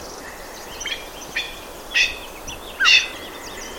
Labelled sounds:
Golden Pheasant (Chrysolophus pictus)
- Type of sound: call
- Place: Balang Shan Pass, Sichuan, China
- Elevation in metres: 4500
- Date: 2015-06-06 11:00